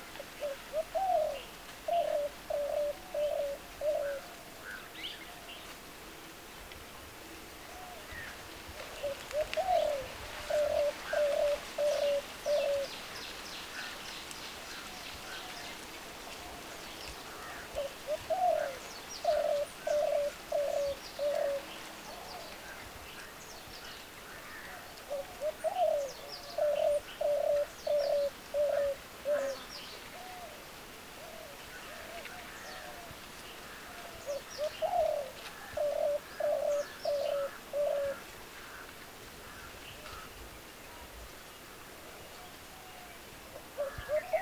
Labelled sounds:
Spotted Dove (Spilopelia chinensis)
- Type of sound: song